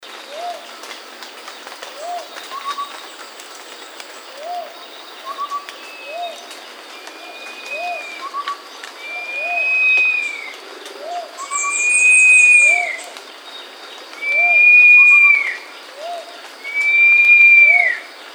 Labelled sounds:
Crested Partridge (Rollulus rouloul)
- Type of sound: song
- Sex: male
- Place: Bakalalan-Indonesia road, Sarawak, Malaysia
- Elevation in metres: 1080
- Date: 2014-04-14 10:39